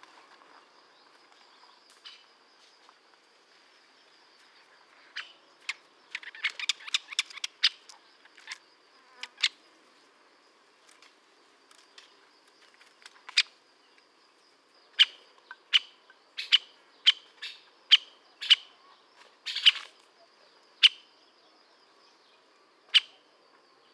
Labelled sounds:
Sind Woodpecker (Dendrocopos assimilis)
- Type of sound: call